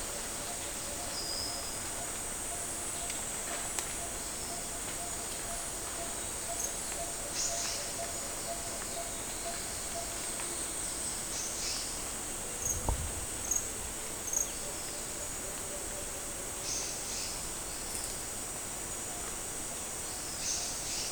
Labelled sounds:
Philippine Dwarf Kingfisher (Ceyx melanurus)
- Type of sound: call